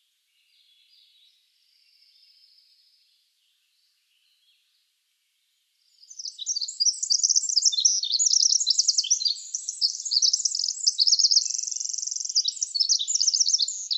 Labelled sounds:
Pacific Wren (Troglodytes pacificus)
- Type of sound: song